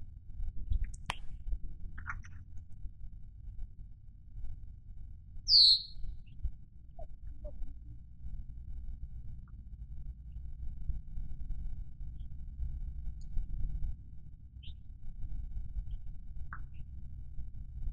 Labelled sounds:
Blue Whistling Thrush (Myophonus caeruleus)
- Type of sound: call